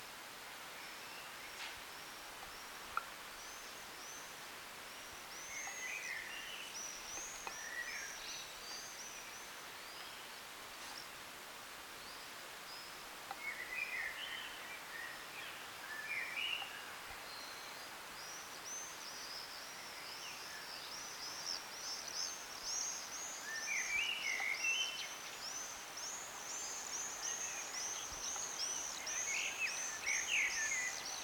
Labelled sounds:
Common Swift (Apus apus)
- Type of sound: call, flight call, song
- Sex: female, male
- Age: juvenile
- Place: Great Britain (near Wallington), Greater London, England, United Kingdom
- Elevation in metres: 80
- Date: 2020-07-16 21:07
- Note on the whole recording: Modified using High Pass Filter to remove sound of traffic. Recorded using Tascam DR-05x from south london garden